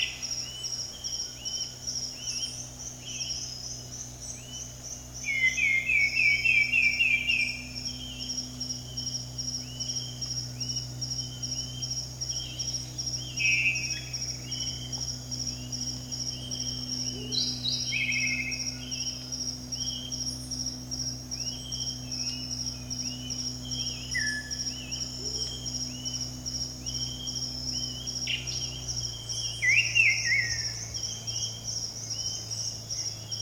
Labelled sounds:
Lawrence's Thrush (Turdus lawrencii)